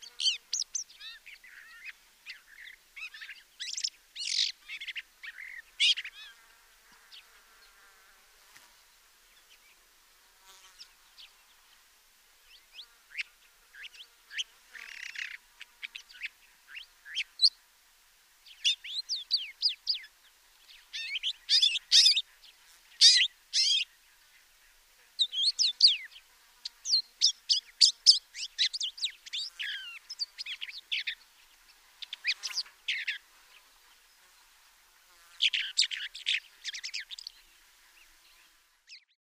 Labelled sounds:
Red-tailed Shrike (Lanius phoenicuroides)
- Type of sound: song